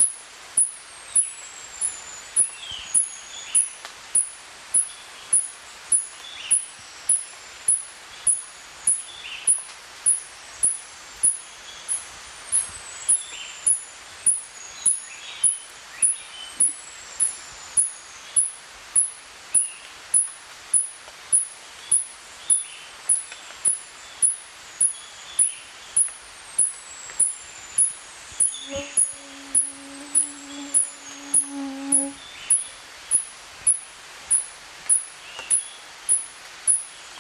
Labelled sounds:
Speckled Hummingbird (Adelomyia melanogenys)
- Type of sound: call